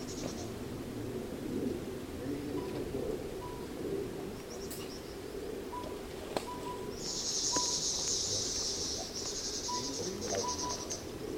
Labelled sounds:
Grey-cheeked Fulvetta (Alcippe morrisonia)
- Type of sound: call
- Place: Dasyueshan Forest Reserve, Taiwan
- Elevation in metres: 2200
- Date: 2020-02-05 14:30